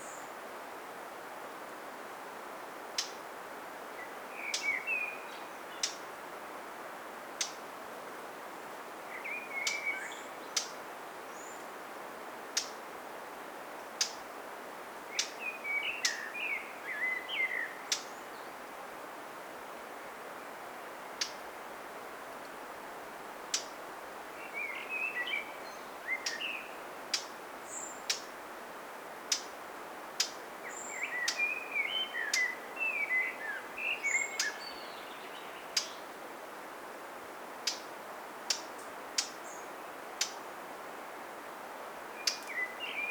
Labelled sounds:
Eurasian Blackcap (Sylvia atricapilla)
- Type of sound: call